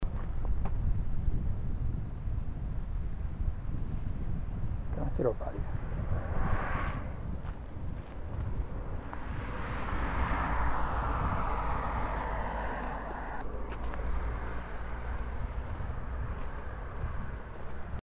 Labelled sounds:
Cordilleran Canastero (Asthenes modesta)
- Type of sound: song
- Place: El Quemado, cuesta Ruta 52, Jujuy, Argentina
- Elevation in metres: 4200
- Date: 2012-02-14 12:00